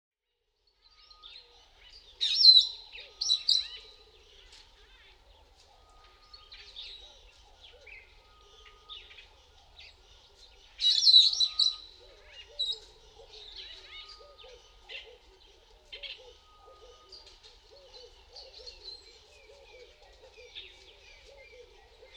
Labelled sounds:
Meyer's Parrot (Poicephalus meyeri)
- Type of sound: call
- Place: Limpopo River, Botswana
- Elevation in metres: 550
- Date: 2023-09-06 07:00